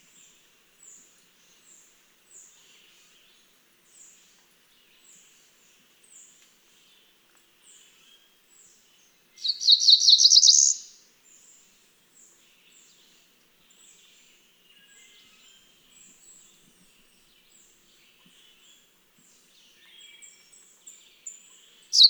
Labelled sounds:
Cerulean Warbler (Setophaga cerulea)
- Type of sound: song